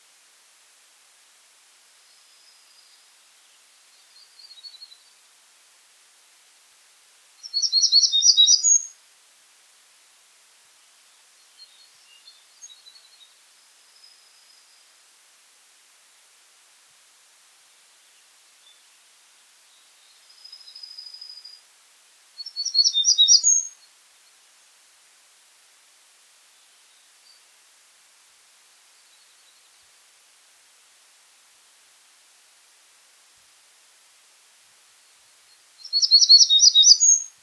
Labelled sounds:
Hermit Warbler (Setophaga occidentalis)
- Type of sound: song